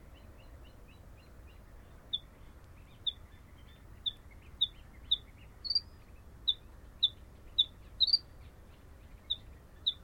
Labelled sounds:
Bluethroat (Luscinia svecica)
- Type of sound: song
- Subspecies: cyanecula
- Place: Meeslouwerplas, Leidschendam-Voorburg, Zuid-Holland, Netherlands
- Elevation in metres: -2
- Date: 2019-05-25 01:30